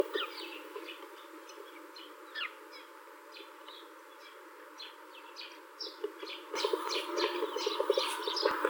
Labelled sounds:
Eurasian Tree Sparrow (Passer montanus)
- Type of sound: call
- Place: Bobingen / Schwettinger -in Bayern, Germany
- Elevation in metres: 516
- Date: 2020-02-07
- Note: in mixed forest {{..and village habitat}} -- by walks of me {moved with my rollator} ... date/time: Friday 07.02.2020 started the stroll from about 7:30 a.m. MEZ here: village habitat place: (( KUSApoleWOIDmitTEbisBIOat373y1 )) [ort: schwettinger mixed forest-waldweg MITTE bisBIOTO ] ... please don't use headspeakers...strong noise sometimes in recording all birds of this short-wood-walk 07.02.20 hear here . ... other strolls 2018 in september i made at this forest-lane hear here . (( sefkah-chem2iä&020 ))